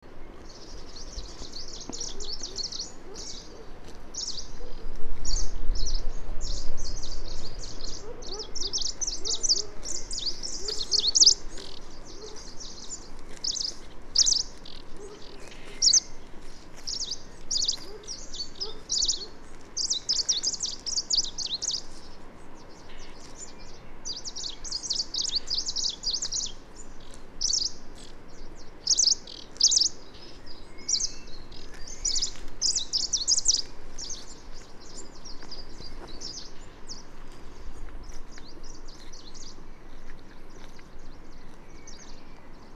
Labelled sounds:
Green Warbler (Phylloscopus nitidus)
- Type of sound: call, song
- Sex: male
- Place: Mtskheta-Mtianeti, Georgia
- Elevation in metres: 2200
- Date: 2009-05-29 10:00